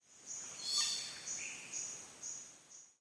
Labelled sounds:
Blue-headed Racket-tail (Prioniturus platenae)
- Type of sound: call
- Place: Puerto Princesa, Palawan, MIMAROPA, Philippines
- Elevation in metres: 360
- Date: 2014-02-12 13:00
- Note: Extracted from XC313786